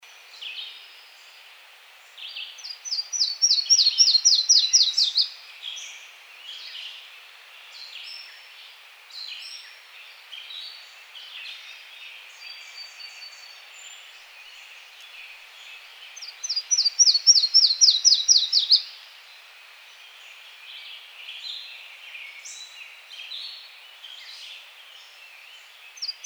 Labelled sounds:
Yellow-throated Warbler (Setophaga dominica)
- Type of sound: song
- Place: Upper Hanover (near Pennsburg), Montgomery, Pennsylvania, United States
- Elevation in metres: 90
- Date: 2014-05-24 07:00